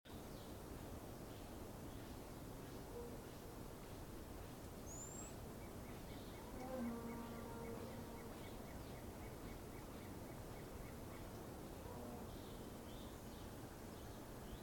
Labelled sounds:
Barred Fruiteater (Pipreola arcuata)
- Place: La Cristalina, Colombia
- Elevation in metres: 3300
- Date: 2002-02-20